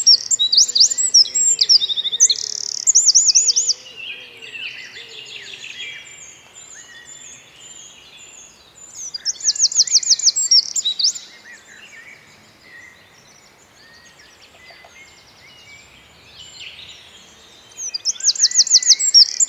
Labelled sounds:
Eurasian Wren (Troglodytes troglodytes)
- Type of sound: song